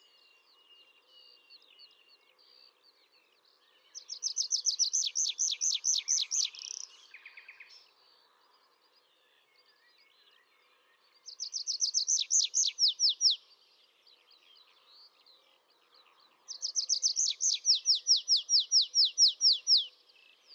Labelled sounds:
Tree Pipit (Anthus trivialis)
- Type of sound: song